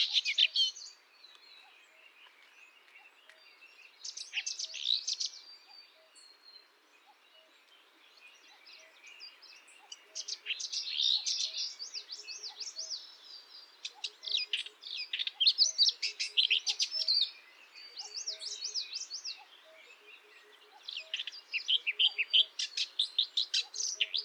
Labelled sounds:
Blunt-winged Warbler (Acrocephalus concinens)
- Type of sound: song